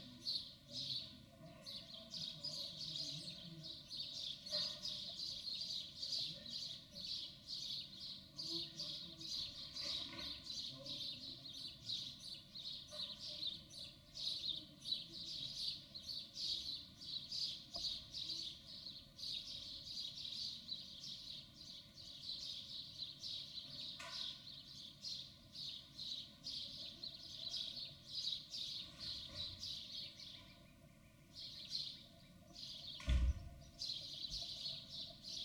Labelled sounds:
House Sparrow (Passer domesticus)